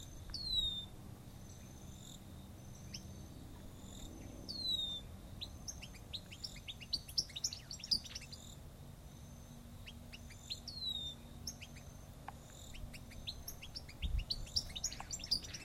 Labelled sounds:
Scrub Euphonia (Euphonia affinis)
- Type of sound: call, song
- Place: Parque Nacional Volcan Masaya, Masaya, Nicaragua
- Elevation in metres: 330
- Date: 2010-09-16